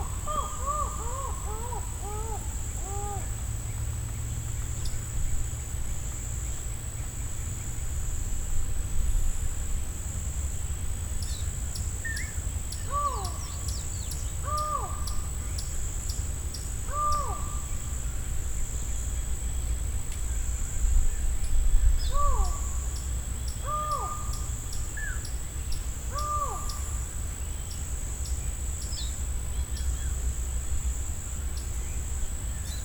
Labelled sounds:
Collared Forest Falcon (Micrastur semitorquatus)
- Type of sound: song